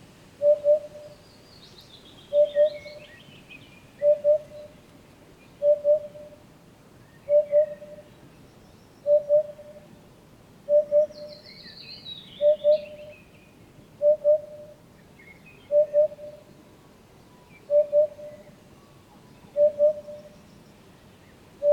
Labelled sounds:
Eurasian Hoopoe (Upupa epops)
- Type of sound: song